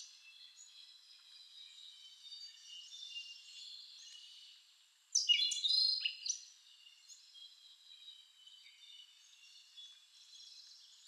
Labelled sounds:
Orange-billed Nightingale-Thrush (Catharus aurantiirostris)
- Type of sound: song